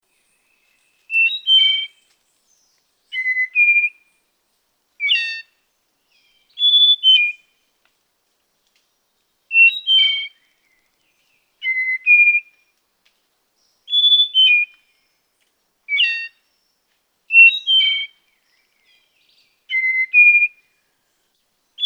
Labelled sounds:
Speckled Nightingale-Thrush (Catharus maculatus)
- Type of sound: song
- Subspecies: maculatus
- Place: Milpe, Pichincha, Ecuador
- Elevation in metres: 1100
- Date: 2012-08-25 10:30
- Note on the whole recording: natural vocalization; louder version of the song from the same bird as XC108590